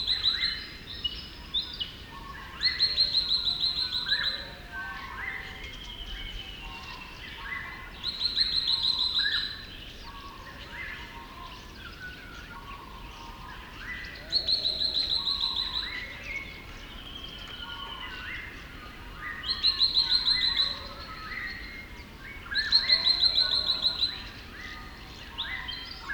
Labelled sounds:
Brown Treecreeper (Climacteris picumnus)
- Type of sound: song